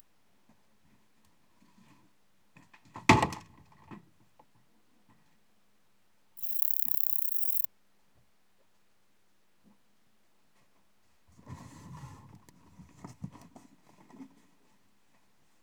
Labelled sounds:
Prenj Meadow Bush-cricket (Metrioptera prenjica)
- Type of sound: calling song